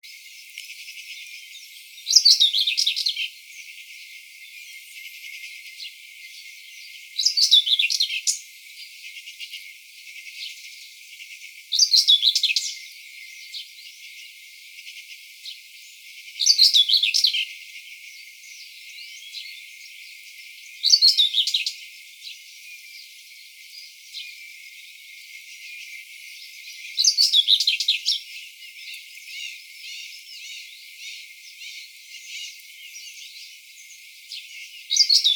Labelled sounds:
Common Whitethroat (Curruca communis)
- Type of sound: song
- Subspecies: communis
- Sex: male
- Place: Alatyr, Russian Federation
- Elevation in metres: 80
- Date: 2014-06-20 05:30